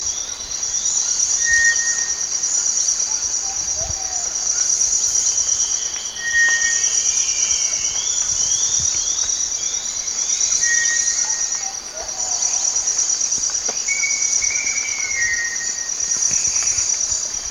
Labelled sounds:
Cinereous Tinamou (Crypturellus cinereus)
- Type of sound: song
- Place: La Selva lodge, Napo, Ecuador
- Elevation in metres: 200
- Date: 1992-12-23 08:00
- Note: ID certainty 100%. (Archiv. tape 22 side B track 15 seq. A)